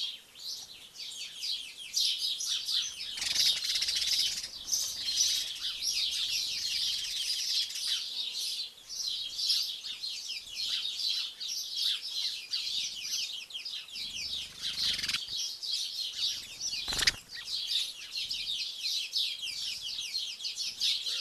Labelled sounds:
House Sparrow (Passer domesticus)